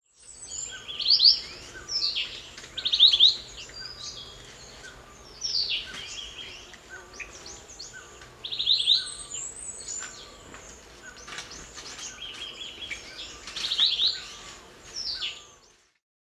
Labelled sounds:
Long-tailed Minivet (Pericrocotus ethologus)
- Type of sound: call
- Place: Shivapuri National Park, Kathmandu, Bagmati Province, Nepal
- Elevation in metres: 2400
- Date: 2023-03-14 09:30